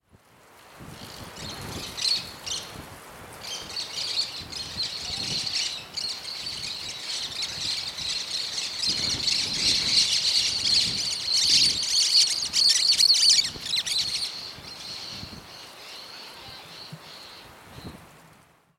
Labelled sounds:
Cliff Parakeet (Myiopsitta luchsi)
- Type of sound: flight call
- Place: Narciso Campero, Cochabamba, Bolivia
- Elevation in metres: 1600
- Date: 2015-08-26 15:00